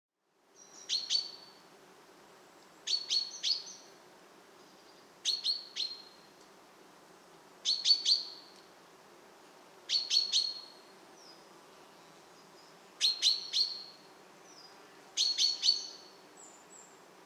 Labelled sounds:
Common Chaffinch (Fringilla coelebs)
- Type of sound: call
- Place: Sainte-Colombe-sur-Guette, Aude, Occitanie, France
- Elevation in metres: 1300
- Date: 2022-10-30 12:15